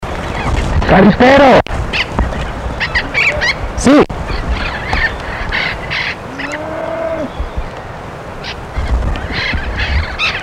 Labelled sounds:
Yellow-eared Parrot (Ognorhynchus icterotis)
- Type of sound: call
- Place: Cotopaxi: Las Palmas, Ecuador
- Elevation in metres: 2340
- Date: 1995-08-08 18:06